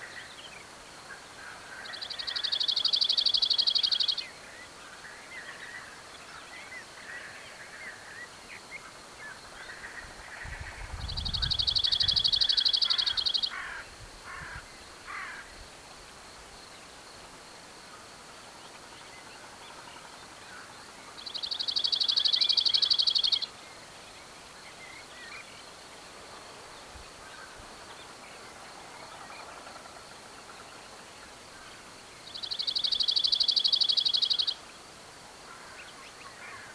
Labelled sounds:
Cirl Bunting (Emberiza cirlus)
- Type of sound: song
- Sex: male
- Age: adult
- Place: Rudine, Dobrinj, insel Krk, Croatia
- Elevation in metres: 0
- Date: 2023-05-29 08:30